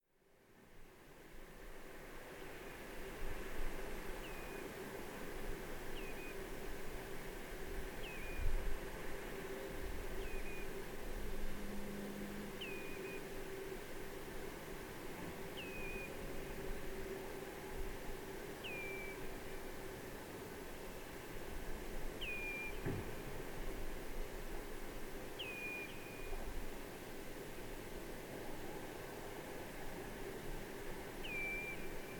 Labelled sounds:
Common Redshank (Tringa totanus)
- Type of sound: nocturnal flight call
- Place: Benicàssim, Castelló, Comunidad Valenciana, Spain
- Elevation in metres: 10
- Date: 2021-04-07 02:30